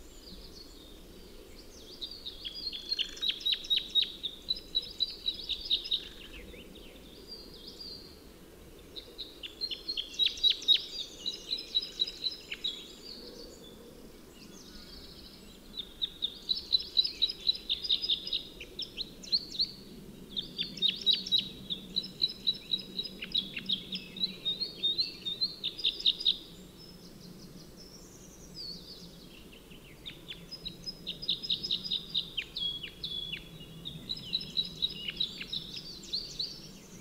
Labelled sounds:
Red Crossbill (Loxia curvirostra)
- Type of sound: song